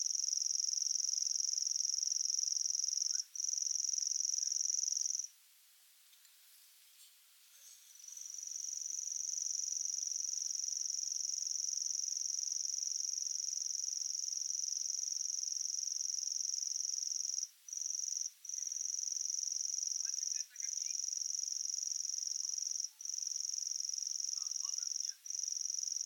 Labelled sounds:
Common Grasshopper Warbler (Locustella naevia)
- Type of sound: song
- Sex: male
- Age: adult
- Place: Gmina Zakliczyn (near Borowa), tarnowski, Małopolskie, Poland
- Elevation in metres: 360
- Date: 2022-05-29 19:30